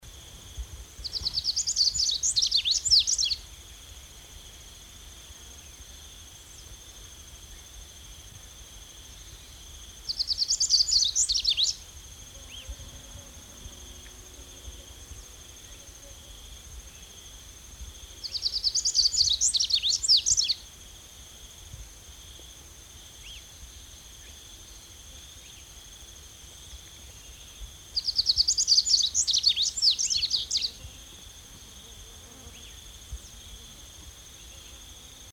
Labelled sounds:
Yellow-bellied Seedeater (Sporophila nigricollis)
- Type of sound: song
- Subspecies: inconspicua
- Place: Zamora-Chinchipe: SE Zumba: turnoff to Chito on La Chonta - El Chorro road, Ecuador
- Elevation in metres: 1150
- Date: 2004-02-12 10:17